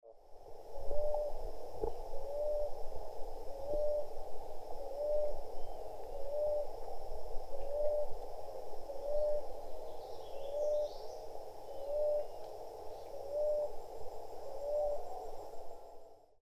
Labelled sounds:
Common Ground Dove (Columbina passerina)
- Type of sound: song
- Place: La Paz, El Salvador
- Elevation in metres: 10
- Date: 2017-02-09 09:00